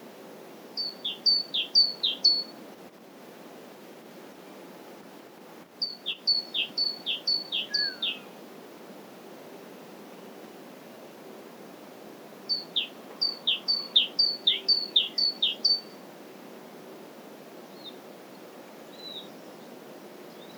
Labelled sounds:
Great Tit (Parus major)
- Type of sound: song